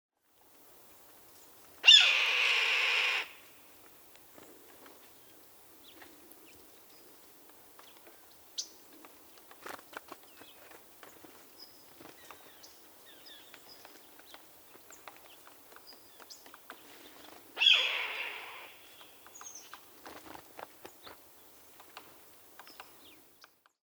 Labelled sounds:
Red-tailed Hawk (Buteo jamaicensis)
- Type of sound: flight call
- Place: Hollenbeck Canyon Trail, Jamul, San Diego County, California, United States
- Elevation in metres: 240
- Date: 2012-12-07 07:41